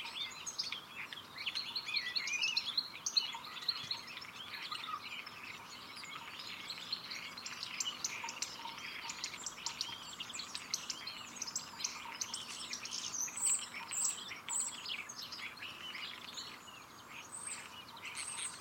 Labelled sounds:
Common Starling (Sturnus vulgaris)